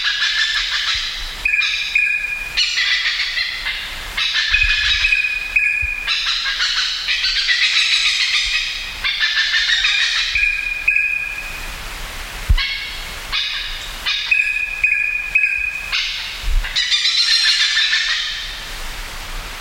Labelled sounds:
Oriental Pied Hornbill (Anthracoceros albirostris)
- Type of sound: call